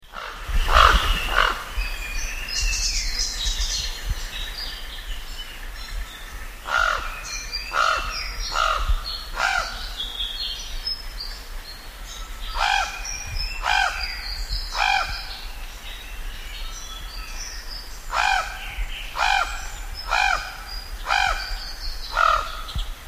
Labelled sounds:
White-necked Raven (Corvus albicollis)
- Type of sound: call
- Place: Ndundulu, Udzungwa Mts, Iringa Region, Tanzania
- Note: After weeks in the forest white-necked ravens often came to the camp area and rested in the canopy trees